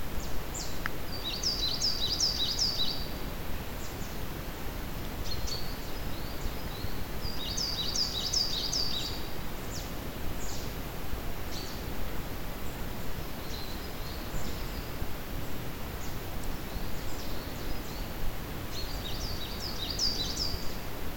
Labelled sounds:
Coal Tit (Periparus ater)
- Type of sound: song
- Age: adult
- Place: Campochiaro, Province of Campobasso, Molise, Italy
- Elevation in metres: 1400
- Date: 2022-12-23 11:00